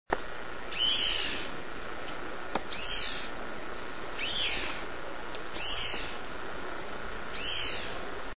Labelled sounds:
Tufted Antshrike (Mackenziaena severa)
- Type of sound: call
- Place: PE Juquery - Franco da Rocha, SP, Brazil
- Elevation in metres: 760